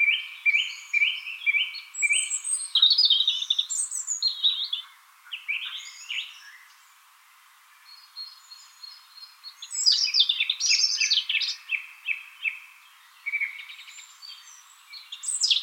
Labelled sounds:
Song Thrush (Turdus philomelos)
- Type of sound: song